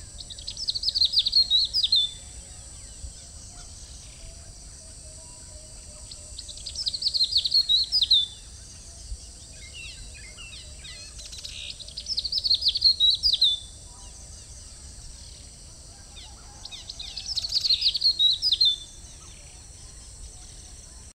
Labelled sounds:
Green Crombec (Sylvietta virens)
- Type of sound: song